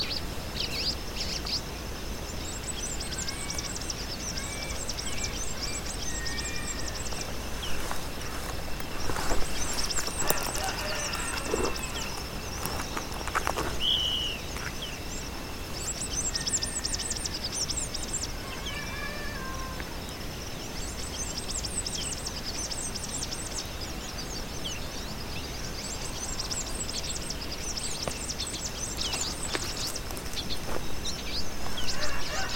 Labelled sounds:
Palm Tanager (Thraupis palmarum)
- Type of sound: song
- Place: Paragominas, PA, Brazil, Bacia 423
- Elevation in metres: 423
- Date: 2010-11-04 05:40
- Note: mechanised agriculture